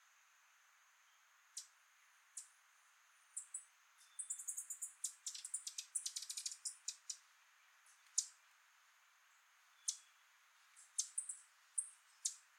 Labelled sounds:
Ashy-throated Bush Tanager (Chlorospingus canigularis)
- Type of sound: song